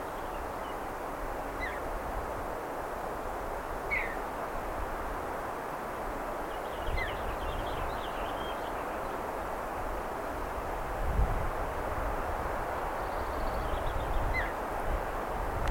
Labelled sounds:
Mountain Bluebird (Sialia currucoides)
- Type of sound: call
- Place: Island Lake, Elko County, Nevada, United States
- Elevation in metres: 3000
- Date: 2016-06-28 09:30